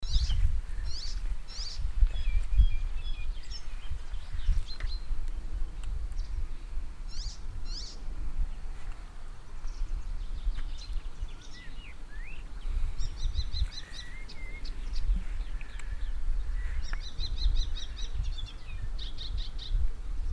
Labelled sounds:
Icterine Warbler (Hippolais icterina)
- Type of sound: song
- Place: Uznach, See-Gaster, Sankt Gallen, Switzerland
- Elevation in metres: 400
- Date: 2015-05-17 08:30